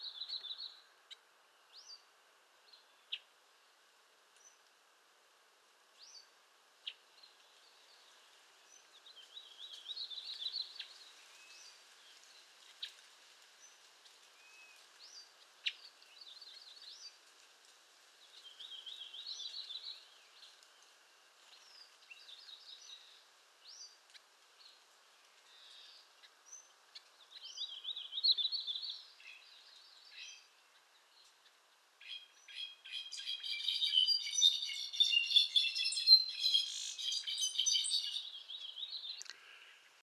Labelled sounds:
Brown-backed Solitaire (Myadestes occidentalis)
- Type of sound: song